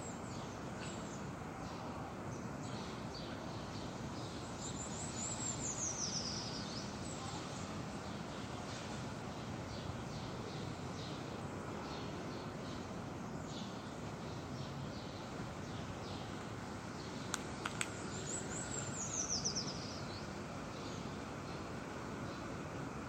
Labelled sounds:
Eurasian Treecreeper (Certhia familiaris)
- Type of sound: song